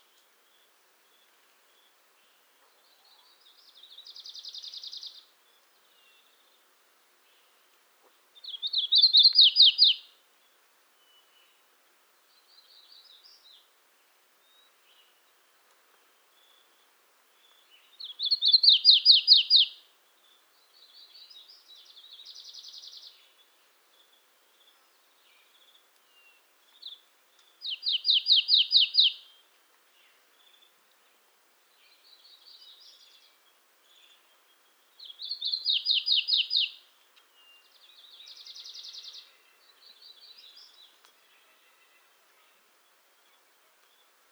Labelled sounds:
Painted Whitestart (Myioborus pictus)